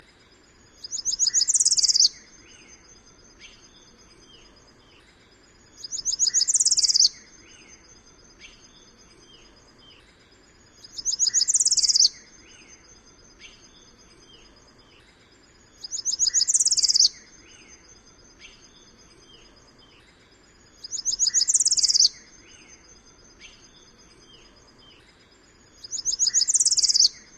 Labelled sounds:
Tropical Parula (Setophaga pitiayumi)
- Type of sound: song
- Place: Manizales, Manizales, Caldas, Colombia
- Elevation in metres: 1900
- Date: 2016-08-17 08:00